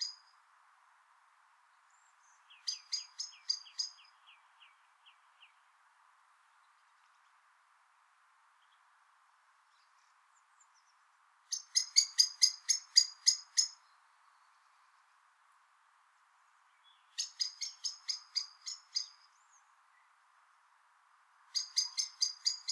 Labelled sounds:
Common Blackbird (Turdus merula)
- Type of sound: alarm call